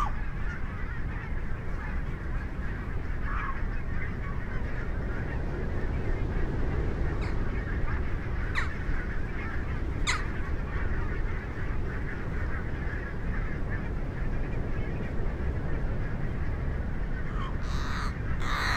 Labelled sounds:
Barnacle Goose (Branta leucopsis)